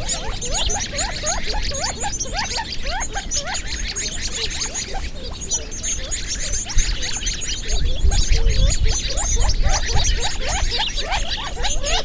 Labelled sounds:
Gambel's Quail (Callipepla gambelii)
- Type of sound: call